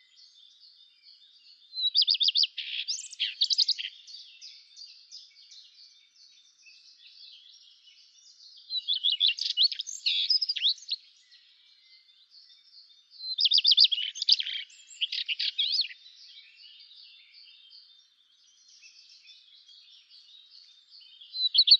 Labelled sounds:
Common Redstart (Phoenicurus phoenicurus)
- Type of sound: call